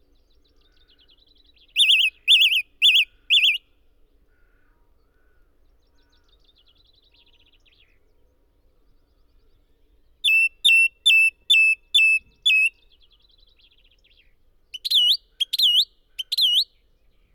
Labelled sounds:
Song Thrush (Turdus philomelos)
- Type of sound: song